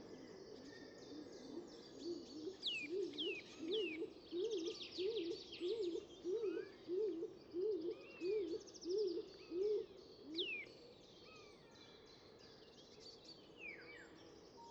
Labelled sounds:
Stock Dove (Columba oenas)
- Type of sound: song
- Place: Ville-d'Avray, Hauts-de-Seine, Île-de-France, France
- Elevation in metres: 130
- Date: 2020-04-05 07:00